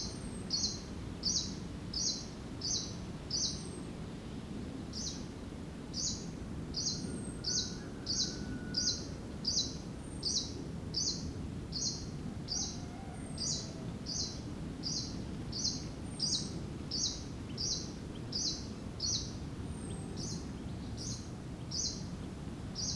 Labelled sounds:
Greenish Warbler (Phylloscopus trochiloides)
- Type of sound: call